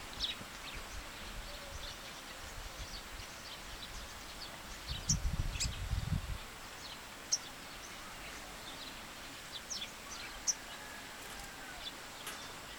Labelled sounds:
Olive-backed Sunbird (Cinnyris jugularis)
- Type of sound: cals
- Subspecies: ornatus
- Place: Rainforest Discovery Center, Sepilok, Sabah, Borneo, Malaysia
- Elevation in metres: 30
- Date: 2009-10-10 08:00
- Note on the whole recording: Calls whilst foraging, then in flight at very end of track